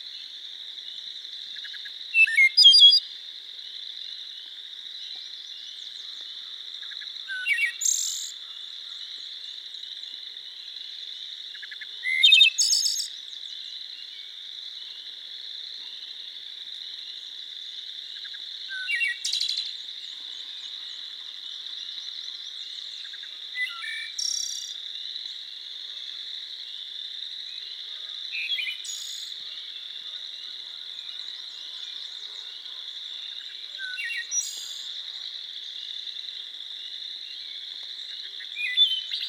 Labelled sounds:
Wood Thrush (Hylocichla mustelina)
- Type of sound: song